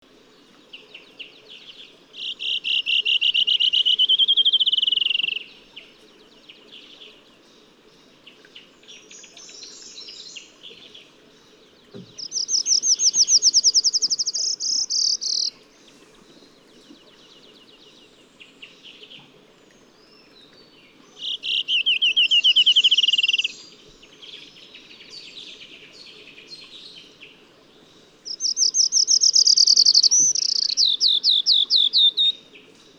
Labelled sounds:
Stripe-throated Jery (Neomixis striatigula)
- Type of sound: song
- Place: Moramanga, Toamasina, Madagascar
- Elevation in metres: 950
- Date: 2010-11-18 08:00
- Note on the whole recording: Duo with one other speciée no determiné